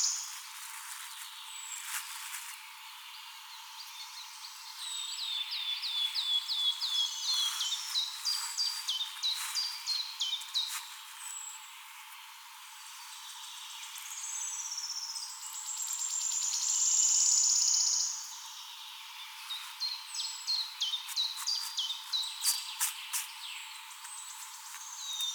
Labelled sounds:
Wood Warbler (Phylloscopus sibilatrix)